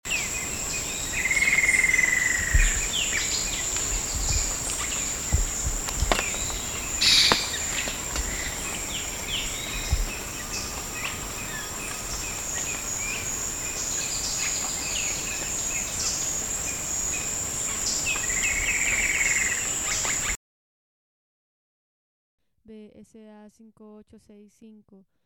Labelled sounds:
Spot-backed Antwren (Herpsilochmus dorsimaculatus)
- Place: PNN Chiribiquete, cunaré- Amú, Colombia
- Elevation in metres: 350
- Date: 2001-01-02